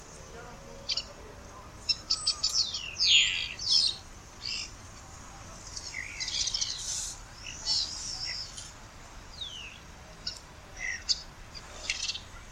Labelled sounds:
Spotless Starling (Sturnus unicolor)
- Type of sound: evening song
- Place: Praia Dona Ana (near Lagos), Faro, Portugal
- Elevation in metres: 0
- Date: 2023-08-24 21:00